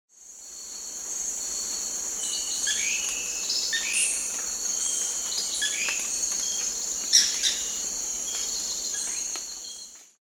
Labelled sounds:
Blue-crowned Manakin (Lepidothrix coronata)
- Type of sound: alarm call, song
- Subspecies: minuscula
- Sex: male
- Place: Esmeraldas: Playa de Oro, village and vicinity, Río Santiago, Ecuador
- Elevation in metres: 70
- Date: 1996-06-21